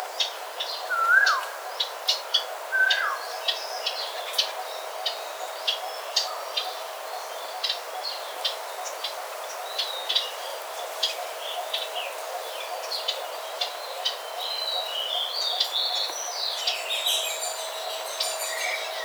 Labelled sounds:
Radde's Warbler (Phylloscopus schwarzi)
- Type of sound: call
- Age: adult
- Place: Talat Khwan (near Nonthaburi), Mueang Nonthaburi District, Nonthaburi, Thailand
- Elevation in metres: 0
- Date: 2024-03-24 09:19